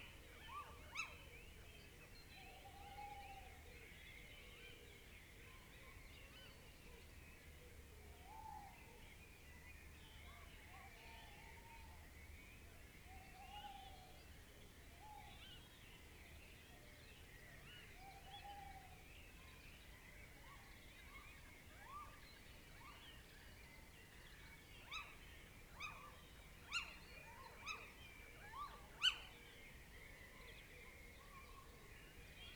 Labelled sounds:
Little Owl (Athene noctua)